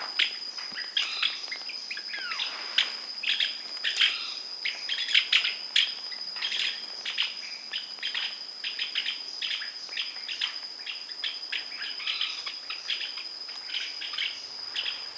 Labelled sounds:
Western Fire-eye (Pyriglena maura)
- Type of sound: call
- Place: WildSumaco Lodge, Hatun Sumaku, Cantón Archidona, Provincia de Napo, Ecuador
- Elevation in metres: 1700
- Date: 2019-11-05 00:00